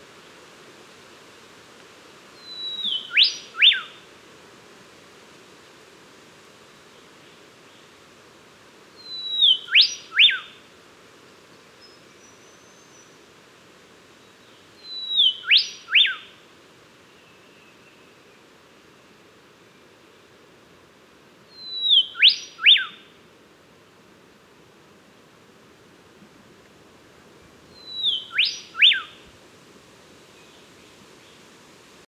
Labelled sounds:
Olive Whistler (Pachycephala olivacea)
- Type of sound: song